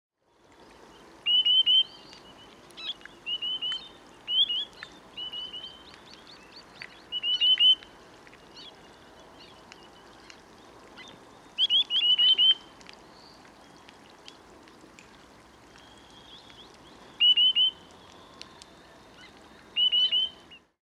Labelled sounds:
Grey-tailed Tattler (Tringa brevipes)
- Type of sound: call
- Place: Omaha beach, Ishigaki-jima, Japan
- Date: 2015-05-26 15:30